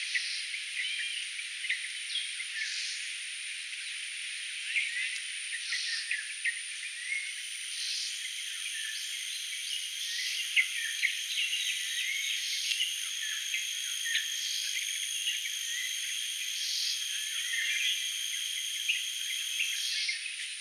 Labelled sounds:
Taiga Flycatcher (Ficedula albicilla)
- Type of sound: call
- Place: West Coast Park, Singapore
- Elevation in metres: 10
- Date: 2020-02-22 11:04
- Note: Response to XC239802. All uploads of Taiga Flycatcher by me from West Coast Park on the same day are from the same individual